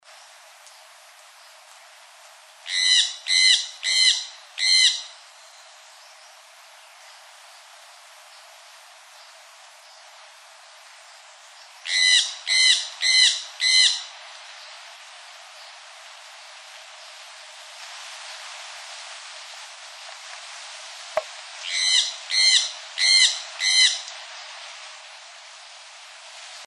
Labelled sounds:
Jandaya Parakeet (Aratinga jandaya)
- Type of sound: call
- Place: Mata da Boa Vista, Us. Cachoeira do Meirim, Maceió, Alagoas., Brazil
- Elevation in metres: 100
- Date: 2008-09-13 10:22